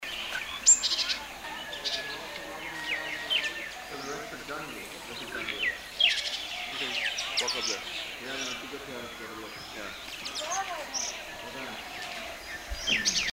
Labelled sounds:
Cinereous Tit (Parus cinereus)
- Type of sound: call
- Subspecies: vauriei
- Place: Golaghat, Assam, India
- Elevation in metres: 90
- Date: 2012-11-25 14:00
- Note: Two birds in open trees in the village